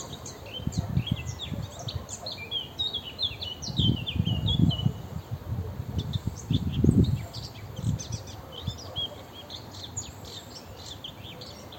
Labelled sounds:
Eurasian Blackcap (Sylvia atricapilla)
- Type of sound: song